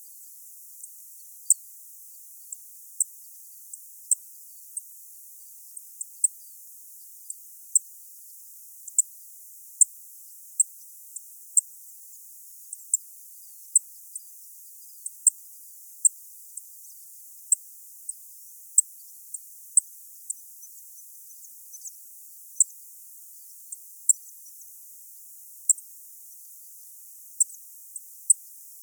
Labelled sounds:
Savannah Sparrow (Passerculus sandwichensis)
- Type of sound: call
- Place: Tláhuac, Mexico City, Mexico
- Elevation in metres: 2200
- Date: 2020-08-19 08:30